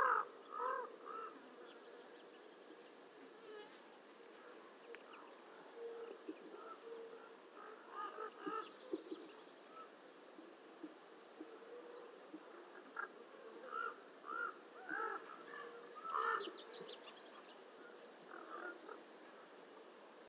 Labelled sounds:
Chihuahuan Raven (Corvus cryptoleucus)
- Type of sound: call